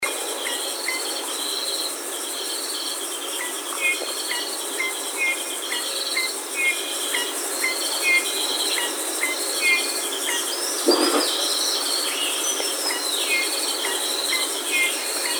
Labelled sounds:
Crested Drongo (Dicrurus forficatus)
- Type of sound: song
- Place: Hotel Feony'Ala, Perinet NP, Toamasina Prov., Madagascar
- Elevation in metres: 950
- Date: 2008-12-01 04:15
- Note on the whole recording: Dawn song (natural)